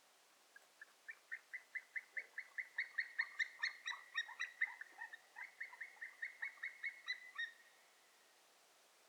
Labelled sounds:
White-tailed Eagle (Haliaeetus albicilla)
- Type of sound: call
- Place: Norrköping Municipality, Södermanland County, Sweden
- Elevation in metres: 90
- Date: 2023-02-15 07:56